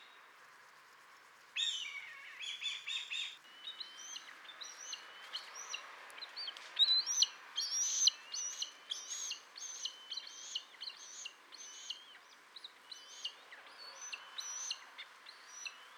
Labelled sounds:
Black Kite (Milvus migrans)